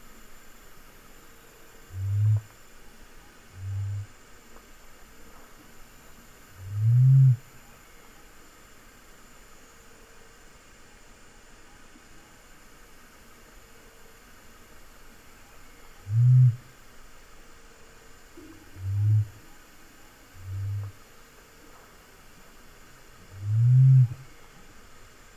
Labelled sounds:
Great Curassow (Crax rubra)
- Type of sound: song